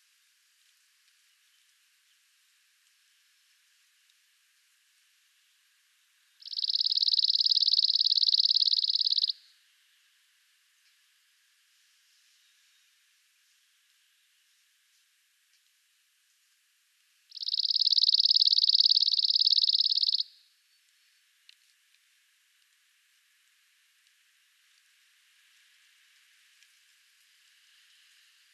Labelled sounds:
Chipping Sparrow (Spizella passerina)
- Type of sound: song